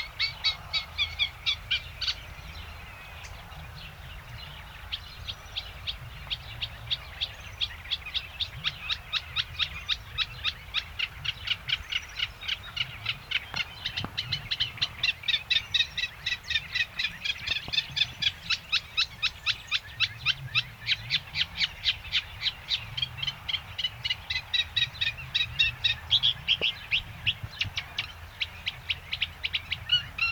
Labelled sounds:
Eurasian Reed Warbler (Acrocephalus scirpaceus)
- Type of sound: song